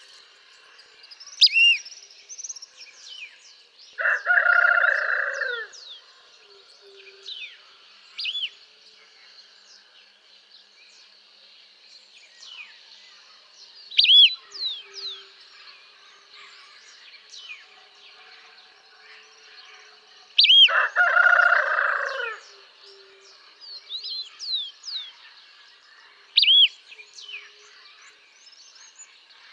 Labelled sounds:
Small-billed Elaenia (Elaenia parvirostris)